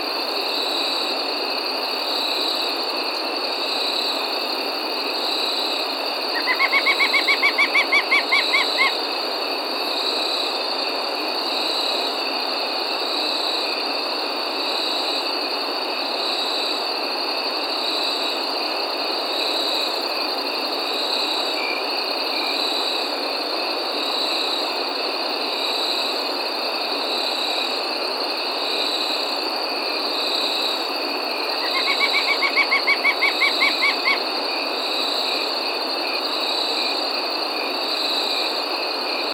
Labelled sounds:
Koepcke's Screech Owl (Megascops koepckeae)
- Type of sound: song